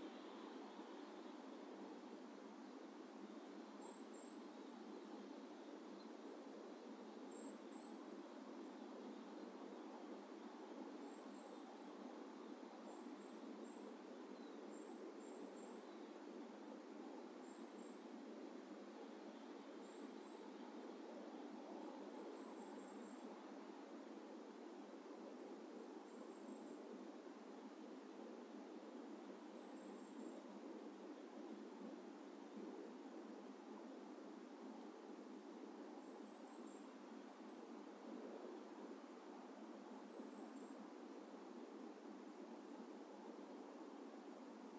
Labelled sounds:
Goldcrest (Regulus regulus)
- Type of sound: call